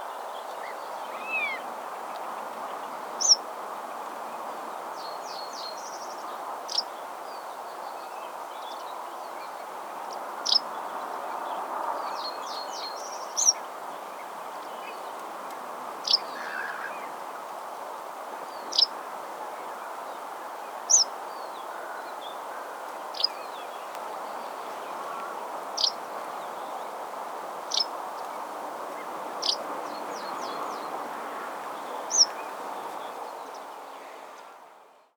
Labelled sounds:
White Wagtail (Motacilla alba)